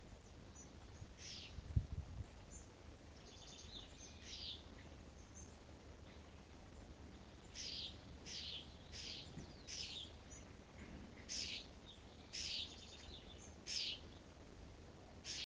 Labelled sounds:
Screaming Cowbird (Molothrus rufoaxillaris)
- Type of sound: call
- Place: Santo Domingo (near San Antonio), San Antonio, Valparaíso, Chile
- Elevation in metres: 70
- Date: 2022-09-25 10:30
- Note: Sonido emitido por individuo solitario desde lo alto de un poste eléctrico. Mirlo de pico corto es una especie llegada hace pocos años a Chile y es cada vez más fácil de observar en Santo Domingo (Chile), el único lugar costero donde ha sido observado